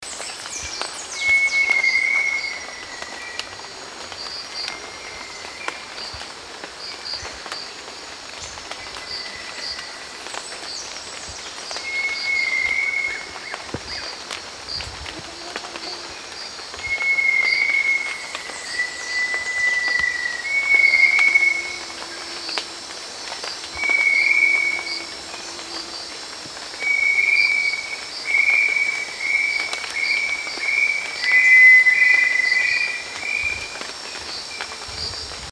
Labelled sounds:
Little Tinamou (Crypturellus soui)
- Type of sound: song
- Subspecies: albigularis
- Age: adult
- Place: Fazenda Cupido e Refúgio, Linhares, Linhares, Espírito Santo, Brazil
- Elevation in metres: 20
- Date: 2020-11-29 07:00